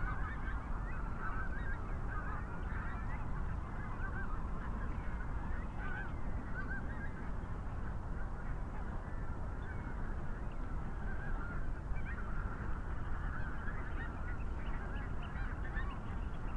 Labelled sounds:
Pink-footed Goose (Anser brachyrhynchus)